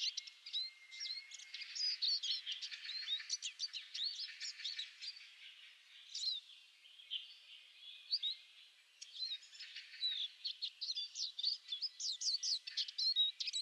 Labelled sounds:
Eurasian Siskin (Spinus spinus)
- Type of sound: song